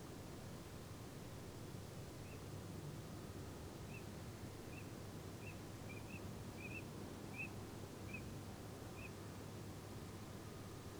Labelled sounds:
Eurasian Teal (Anas crecca)
- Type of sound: call, flight call, nocturnal flight call
- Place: Arrondissement de la Rochelle (near Saint-Xandre), Charente-Maritime, Nouvelle-Aquitaine, France
- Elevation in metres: 20
- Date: 2024-03-01 03:22